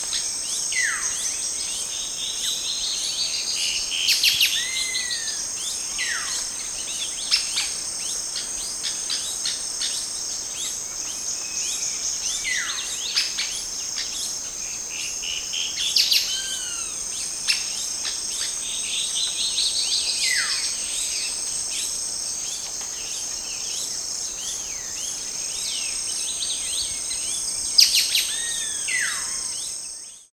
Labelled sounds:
Elegant Woodcreeper (Xiphorhynchus elegans)
- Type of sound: call?